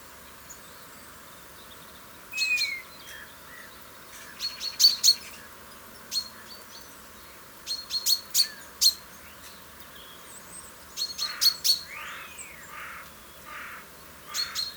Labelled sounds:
Common Chaffinch (Fringilla coelebs)